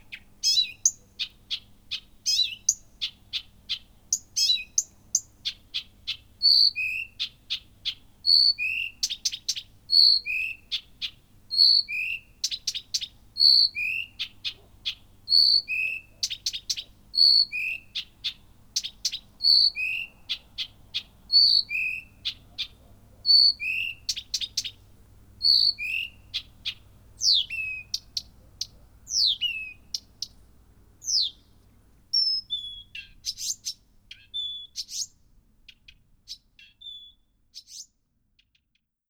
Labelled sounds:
Blyth's Reed Warbler (Acrocephalus dumetorum)